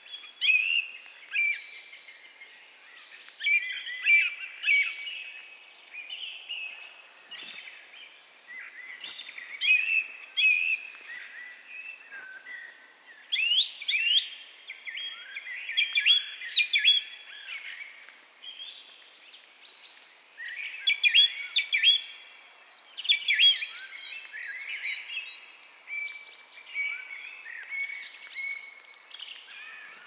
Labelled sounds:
Song Thrush (Turdus philomelos)
- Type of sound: song